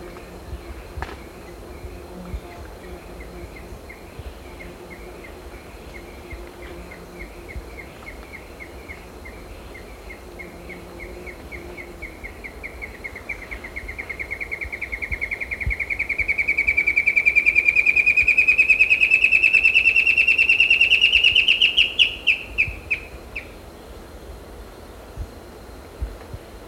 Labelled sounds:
Tyrannine Woodcreeper (Dendrocincla tyrannina)
- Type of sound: song